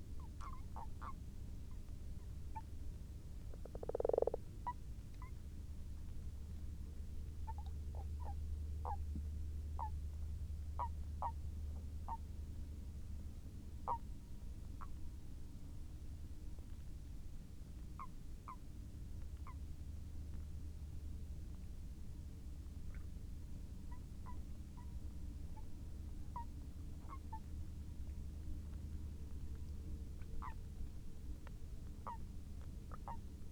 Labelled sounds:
Common Toad (Bufo bufo)
- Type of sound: advertisement call